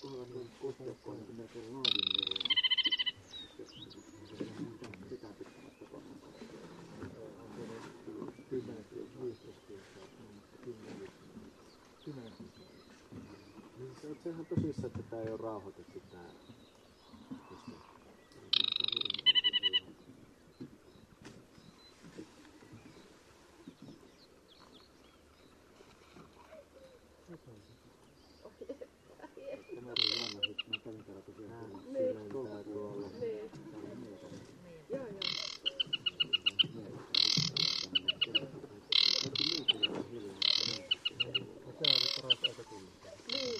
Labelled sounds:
Aquatic Warbler (Acrocephalus paludicola)
- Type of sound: song